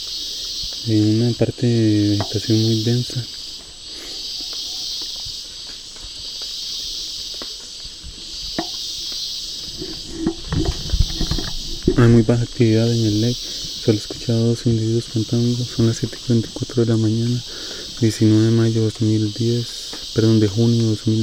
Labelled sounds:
Long-billed Hermit (Phaethornis longirostris)
- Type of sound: song